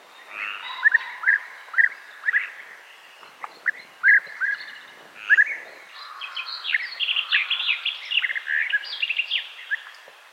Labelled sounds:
European Bee-eater (Merops apiaster)
- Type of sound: call, flight call
- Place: Hyères, Var, Provence-Alpes-Côte d'Azur, France
- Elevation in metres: 40
- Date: 2017-04-26 08:00